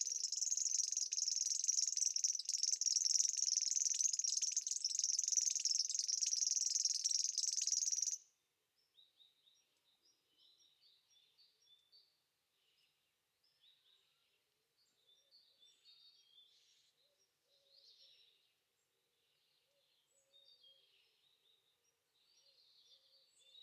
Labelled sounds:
Common Grasshopper Warbler (Locustella naevia)